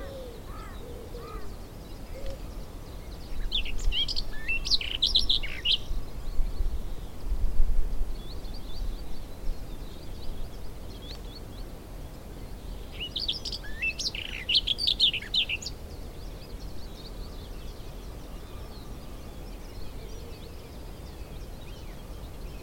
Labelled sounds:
Barred Warbler (Curruca nisoria)
- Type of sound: song